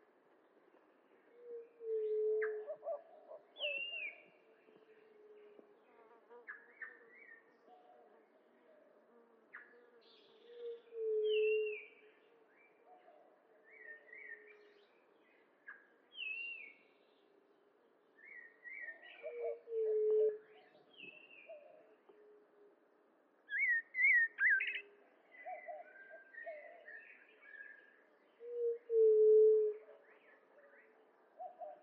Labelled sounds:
White-tipped Dove (Leptotila verreauxi)
- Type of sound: song